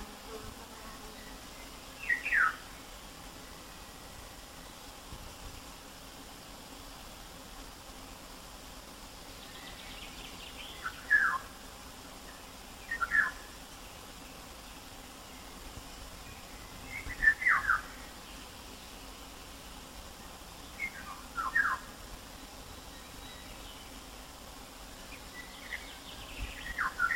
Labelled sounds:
Eurasian Golden Oriole (Oriolus oriolus)
- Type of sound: song